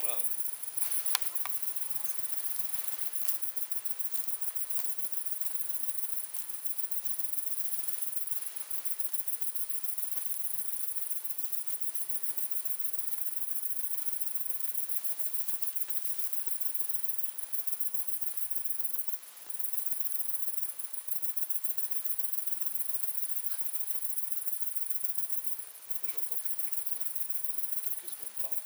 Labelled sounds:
Lost Bright Bush-cricket (Poecilimon amissus)
- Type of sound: calling song
- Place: Arrondissement d'Istres (near Vitrolles), Bouches-du-Rhone, Provence-Alpes-Côte d'Azur, France
- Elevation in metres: 110
- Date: 2023-06-02 22:30